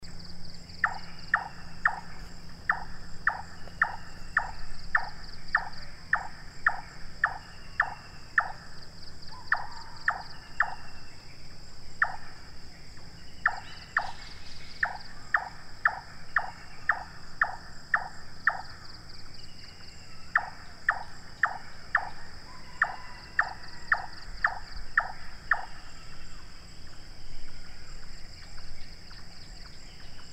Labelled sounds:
Large-tailed Nightjar (Caprimulgus macrurus)
- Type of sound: song
- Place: Ko Phra Thong Island Nature Resort, Thailand
- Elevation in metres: 10
- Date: 2016-02-18 06:22
- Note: Same session as XC365422. Highly repetitive percussive notes from bird ~20m from recordist, in forested area just outside resort grounds around dawn